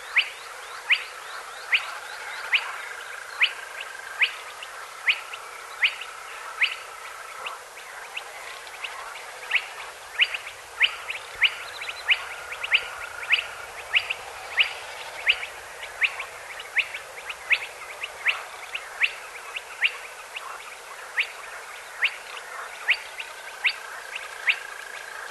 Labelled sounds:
Spotted Crake (Porzana porzana)
- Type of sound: call